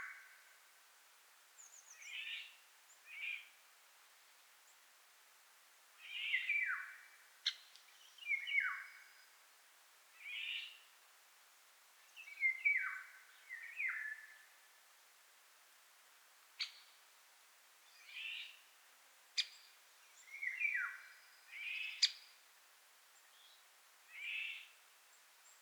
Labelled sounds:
Eurasian Golden Oriole (Oriolus oriolus)